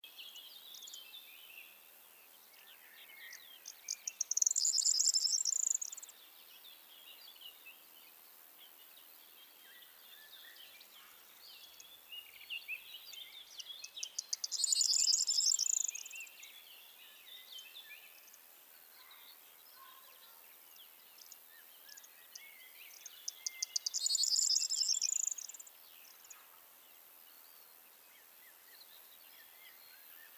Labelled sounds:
Corn Bunting (Emberiza calandra)
- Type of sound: song
- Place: Fallow land along "Niederneuendorfer Kanal", Germany
- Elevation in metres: 30
- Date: 2020-06-26 11:34
- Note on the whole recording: Sitting on small shrub within wasteland near "Niederneuendorfer Kanal"